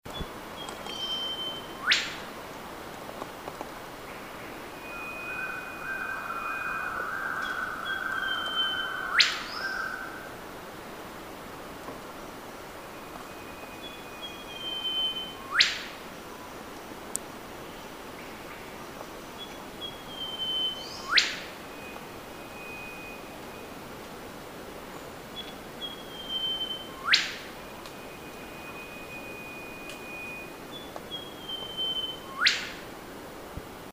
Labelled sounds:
Painted Quail-thrush (Cinclosoma ajax)
- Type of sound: song
- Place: Varirata National Park, National Capital District, Papua New Guinea
- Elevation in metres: 700
- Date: 2009-07-01 09:00